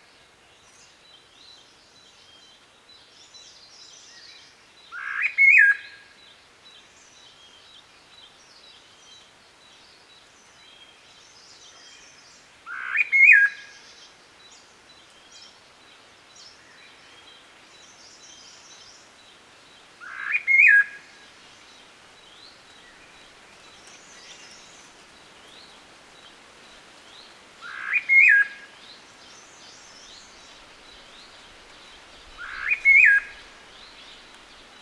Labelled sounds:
Silver-eared Laughingthrush (Trochalopteron melanostigma)
- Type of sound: song